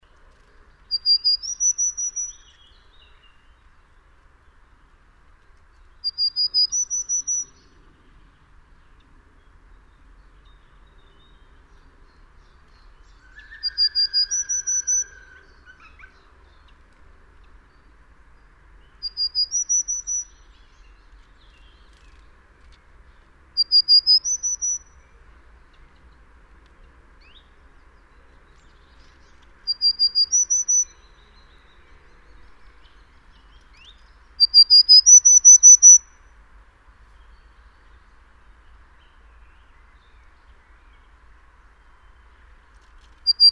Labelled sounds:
Willow Tit (Poecile montanus)
- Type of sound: song
- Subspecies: salicarius
- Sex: male
- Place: Warszawa, Warszawa, mazowieckie, Poland
- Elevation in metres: 80
- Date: 2018-04-20 14:30
- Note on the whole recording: Unusual motive - skillful bird same bird XC411591